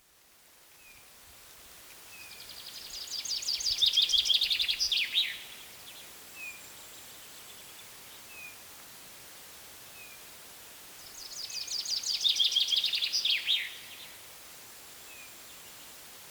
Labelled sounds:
Common Chaffinch (Fringilla coelebs)
- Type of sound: song
- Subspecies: coelebs
- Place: Vesancy, Ain, France
- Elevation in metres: 1400
- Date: 2014-04-23 11:30